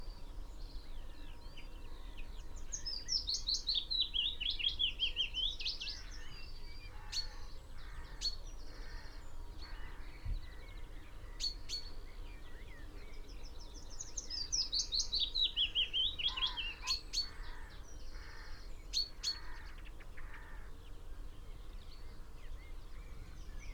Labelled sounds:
Willow Warbler (Phylloscopus trochilus)
- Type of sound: song
- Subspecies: trochilus
- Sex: male
- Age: adult
- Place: Ryedale District (near Helperthorpe), North Yorkshire, England, United Kingdom
- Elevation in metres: 80
- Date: 0020-04-19 06:04
- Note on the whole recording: Willow warbler song ... xlr mics in SASS to Zoom H5 ... not filtered ... background noise ... SASS wedged in crook of tree ... taken from extended recording